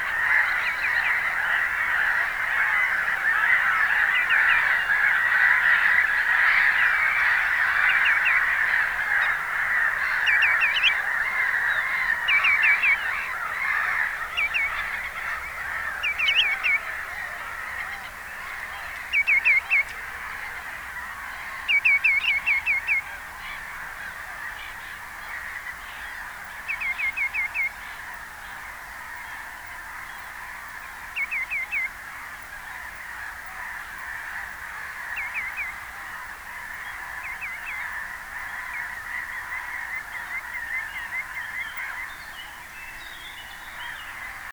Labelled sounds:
Common Greenshank (Tringa nebularia)
- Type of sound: flight call